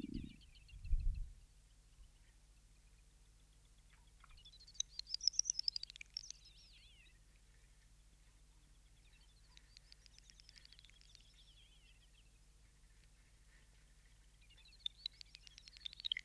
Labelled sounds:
Great Snipe (Gallinago media)